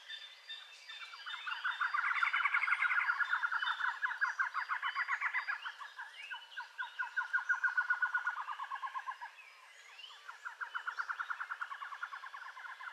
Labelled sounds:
Citreoline Trogon (Trogon citreolus)